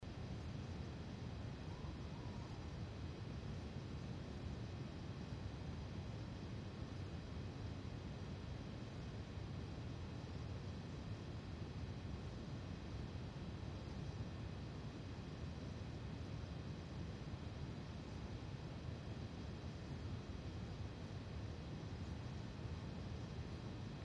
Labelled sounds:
Ivory-breasted Pitta (Pitta maxima)
- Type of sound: song
- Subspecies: morotaiensis
- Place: Morotai, km6 ne of Sidowa, North Maluku, Indonesia
- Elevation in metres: 420
- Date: 2014-09-07 11:38